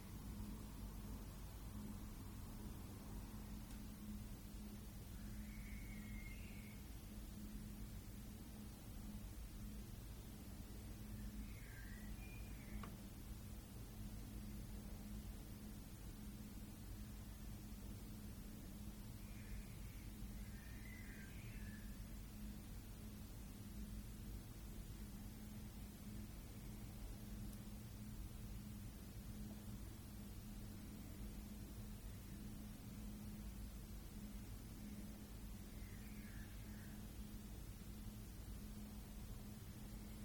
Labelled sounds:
Common Blackbird (Turdus merula)
- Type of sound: song